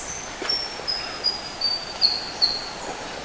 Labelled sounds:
Olive Sunbird (Cyanomitra olivacea)
- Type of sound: song
- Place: Suni camp, Chita Forest, southern Udzungwa Scarp, Tanzania
- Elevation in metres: 1502
- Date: 2019-07-08 17:49